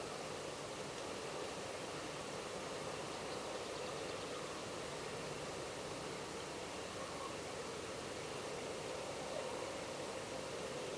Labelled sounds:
Lesser Whitethroat (Curruca curruca)
- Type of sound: call, flight call, nocturnal flight call
- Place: Great Britain (near Meppershall), Central Bedfordshire, England, United Kingdom
- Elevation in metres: 70
- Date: 2020-04-26 02:16
- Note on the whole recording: Recorder runs all night. No modification to recording but 300Hz low-cut filter set on recorder. Calls appear to be made in flight, as there are very weak calls (approx 3s, 36s and 54s) either side of the strongest call at approx 24s